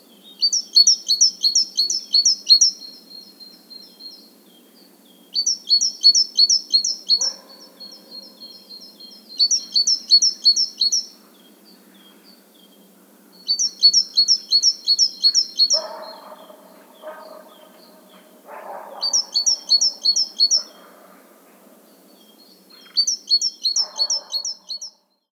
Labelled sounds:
Great Tit (Parus major)
- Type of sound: song